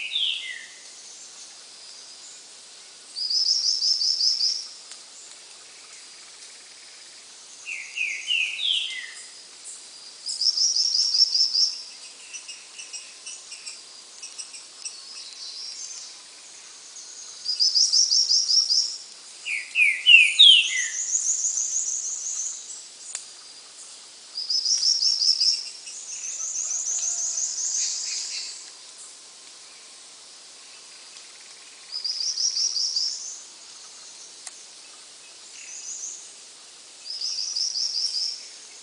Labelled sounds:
Creamy-bellied Gnatcatcher (Polioptila lactea)
- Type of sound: song